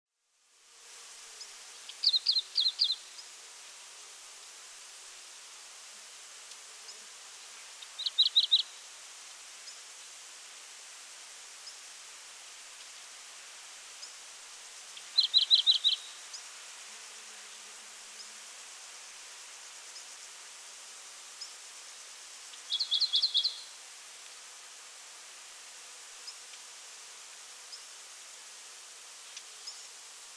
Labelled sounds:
Sulphur-bellied Warbler (Phylloscopus griseolus)
- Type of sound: song
- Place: Zhabagly, South Kazakhstan, Kazakhstan
- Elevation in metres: 1615
- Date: 2013-07-28 07:00